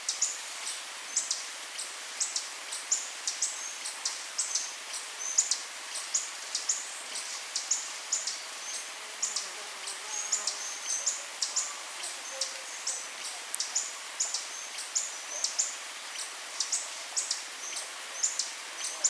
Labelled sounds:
Mexican Violetear (Colibri thalassinus)
- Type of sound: song